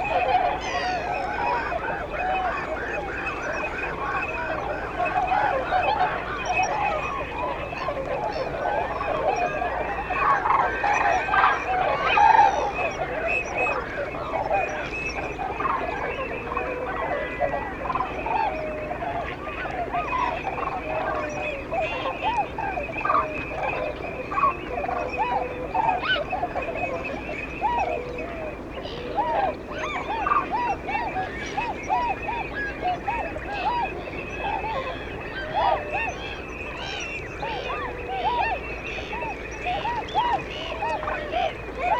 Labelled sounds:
Tundra Swan (Cygnus columbianus)